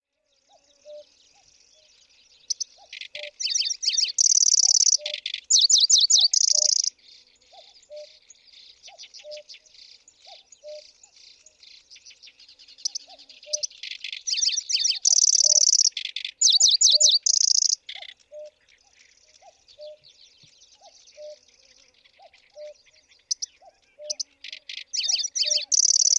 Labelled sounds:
Pallas's Grasshopper Warbler (Helopsaltes certhiola)
- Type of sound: song
- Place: Muraviovka Park, Russian Federation
- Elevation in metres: 120
- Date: 2016-06-05 20:47